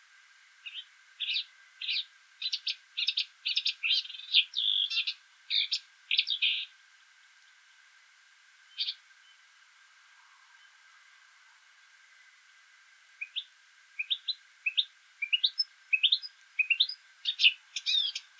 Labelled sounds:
Marsh Warbler (Acrocephalus palustris)
- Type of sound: song